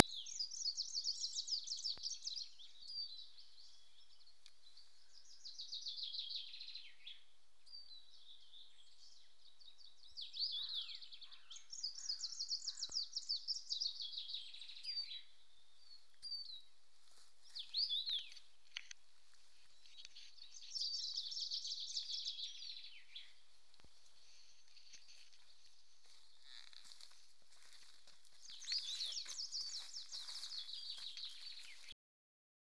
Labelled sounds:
Greenish Warbler (Phylloscopus trochiloides)
- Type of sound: song
- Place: Örskär, Östhammar Municipality, Uppsala län, Sweden
- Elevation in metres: 0
- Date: 2018-05-26 06:00